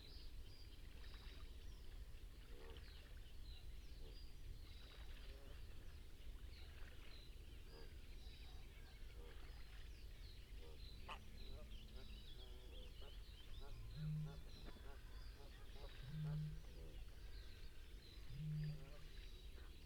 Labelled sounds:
Mute Swan (Cygnus olor)
- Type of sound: call